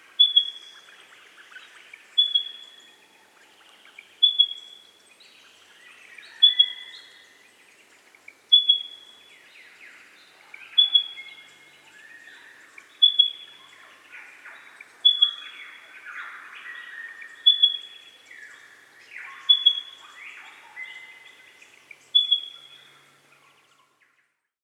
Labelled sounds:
Spotted Pardalote (Pardalotus punctatus)
- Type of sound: song